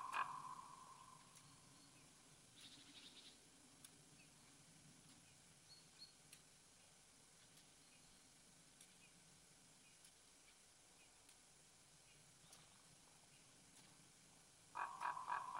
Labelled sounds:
Great Spotted Woodpecker (Dendrocopos major)